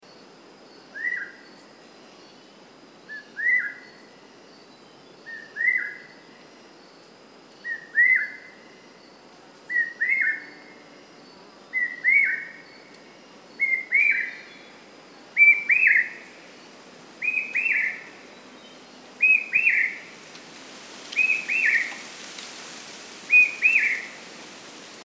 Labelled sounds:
Large Hawk-Cuckoo (Hierococcyx sparverioides)
- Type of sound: call
- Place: Jianshi Township, Hsinchu County, Taiwan
- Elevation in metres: 1600
- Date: 2015-05-18 18:10